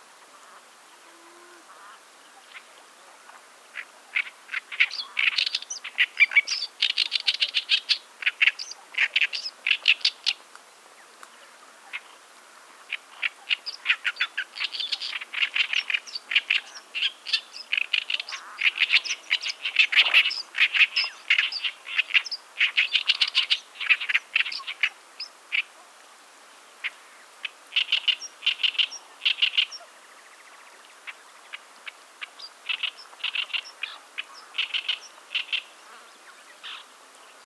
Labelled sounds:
Oriental Reed Warbler (Acrocephalus orientalis)
- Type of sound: song